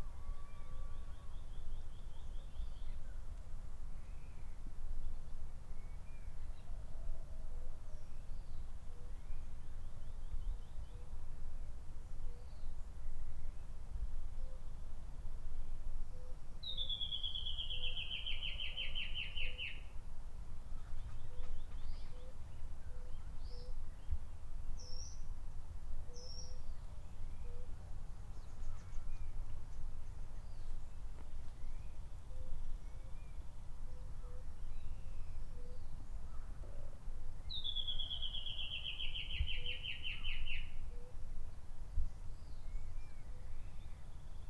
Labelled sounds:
White-bellied Antbird (Myrmeciza longipes)
- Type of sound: song